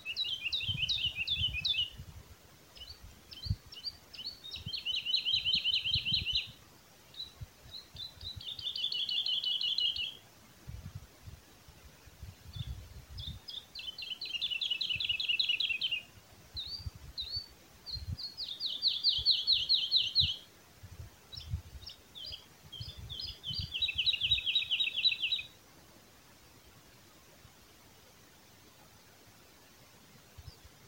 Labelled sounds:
Woodlark (Lullula arborea)
- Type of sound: song